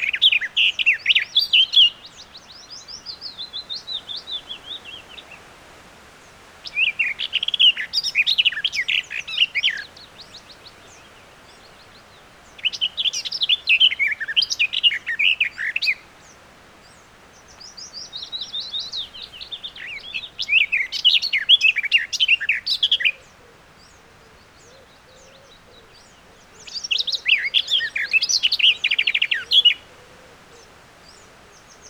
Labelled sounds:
Garden Warbler (Sylvia borin)